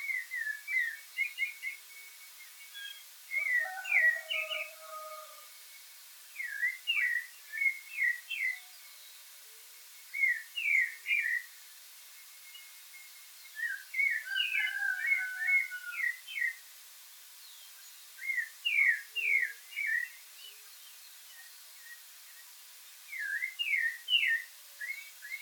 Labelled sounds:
Pale-breasted Thrush (Turdus leucomelas)
- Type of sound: song